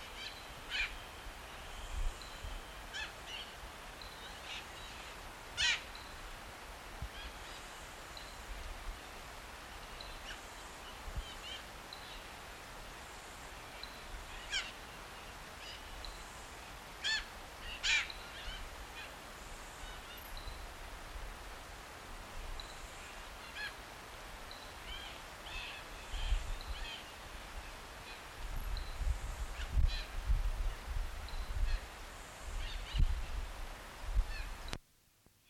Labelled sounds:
Golden-plumed Parakeet (Leptosittaca branickii)
- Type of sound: call